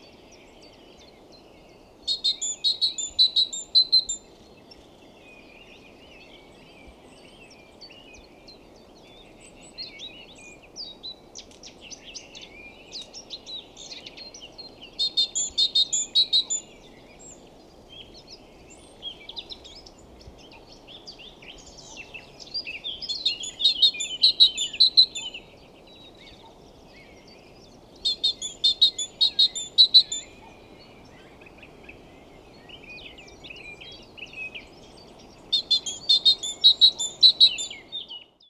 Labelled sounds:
Great Tit (Parus major)
- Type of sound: song